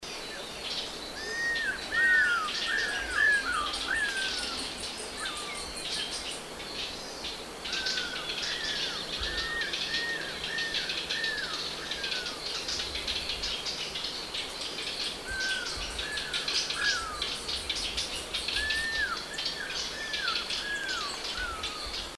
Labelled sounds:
Cuckoo Roller (Leptosomus discolor)
- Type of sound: call
- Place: Ranomafana National Park, Fianarantsoa, Madagascar
- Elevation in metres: 1100
- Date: 2013-12-21 08:30